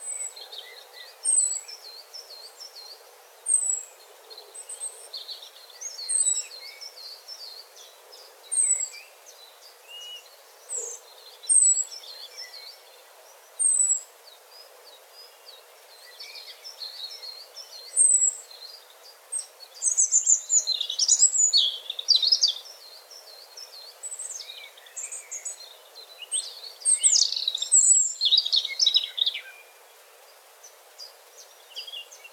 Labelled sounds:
European Robin (Erithacus rubecula)